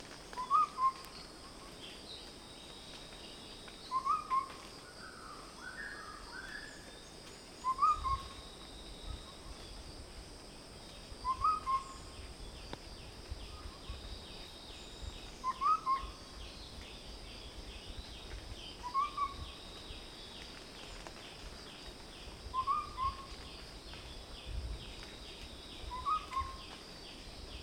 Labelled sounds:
Sunda Scimitar Babbler (Pomatorhinus bornensis)
- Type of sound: song
- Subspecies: bornensis
- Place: Keningau District (near Tambunan), Bahagian Pedalaman, Sabah, Malaysia
- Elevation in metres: 1200
- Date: 2022-09-17 08:50